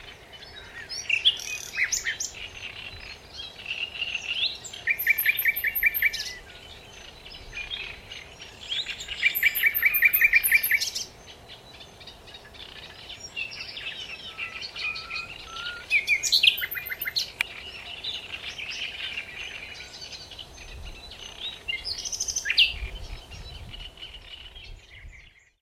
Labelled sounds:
Common Nightingale (Luscinia megarhynchos)
- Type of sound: song